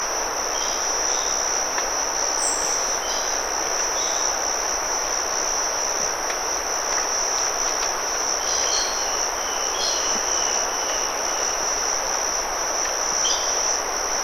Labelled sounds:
Many-banded Aracari (Pteroglossus pluricinctus)
- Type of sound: call
- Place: Rio Negro/Rio Frio area, Tachira, Venezuela
- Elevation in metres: 400
- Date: 1996-12-26 10:00
- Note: ID certainty 100%. (Archiv. tape 50 side B track 38 seq. A)